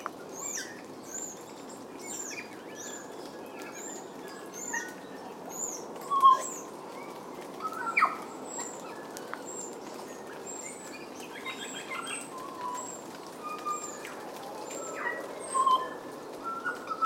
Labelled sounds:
Tui (Prosthemadera novaeseelandiae)
- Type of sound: song